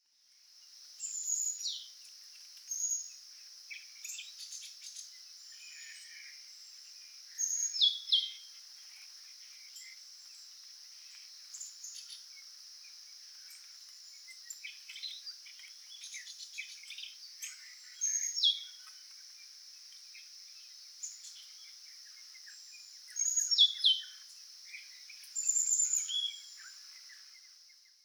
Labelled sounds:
Green-backed Tit (Parus monticolus)
- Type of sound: call
- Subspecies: yunnanensis
- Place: Nagarkot (north), Kavrepalanchok District, Bagmati Province, Nepal
- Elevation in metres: 2000
- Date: 2023-10-11 06:45